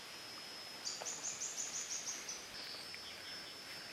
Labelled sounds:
Streaked Xenops (Xenops rutilans)
- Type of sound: call
- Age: adult
- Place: Caturaí-Goiás Rio dos peixes, Brazil
- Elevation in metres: 700
- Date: 2023-05-07 9:40
- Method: in the hand